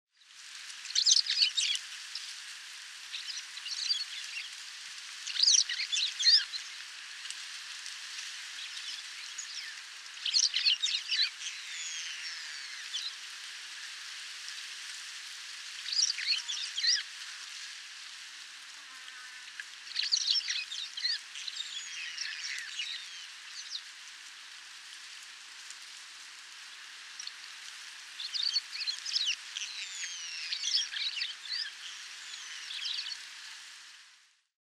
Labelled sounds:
Cuckoo-finch (Anomalospiza imberbis)
- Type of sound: song
- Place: Chiengi area, Luapula province, Zambia
- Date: 2016-09-19 16:30